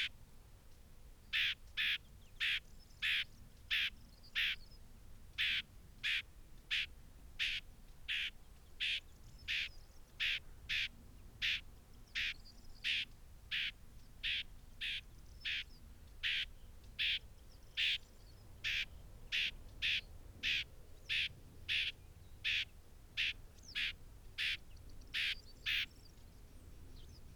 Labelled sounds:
Common Whitethroat (Curruca communis)
- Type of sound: call